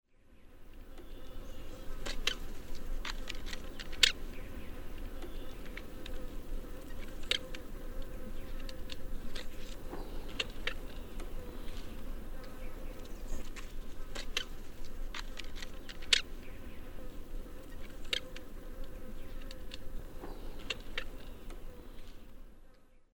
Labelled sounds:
Crested Caracara (Caracara plancus)
- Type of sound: call
- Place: Guayas: "Ecuasal", near Salinas, Santa Elena Peninsula, Ecuador
- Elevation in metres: 10
- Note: Moore et al. 2013: Bird Sounds of Ecuador DVD Female balancing in a tree. Edited